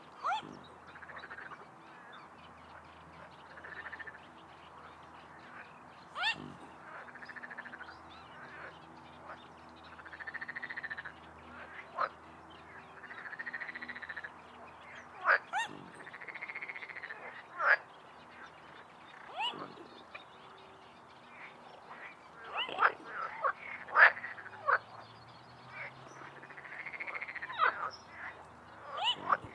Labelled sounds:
Mute Swan (Cygnus olor)
- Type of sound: call
- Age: adult
- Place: Region Hannover (near Groß Munzel), Niedersachsen, Germany
- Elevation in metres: 50
- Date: 2020-05-09 13:50
- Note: 00:00.3, 00:06.2, 00:15.4, 00:19.4, 00:22.5, 00:29.0